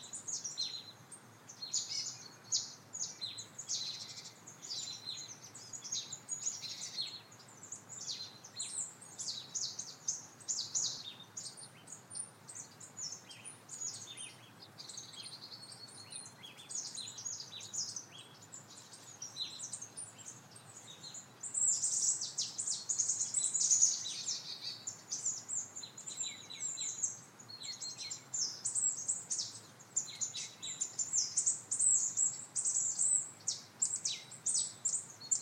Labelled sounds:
Marsh Tit (Poecile palustris)
- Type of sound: call